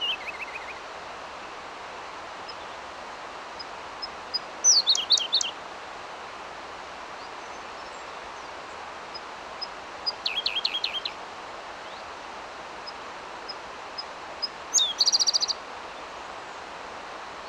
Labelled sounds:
Siberian Blue Robin (Larvivora cyane)
- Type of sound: song